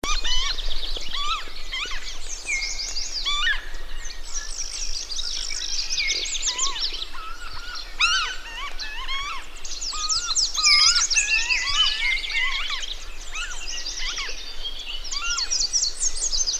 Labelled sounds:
Franklin's Gull (Leucophaeus pipixcan)
- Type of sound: call
- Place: 3 km south of Fishing Lake, SK, Canada
- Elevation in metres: 3
- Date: 2013-05-28 05:43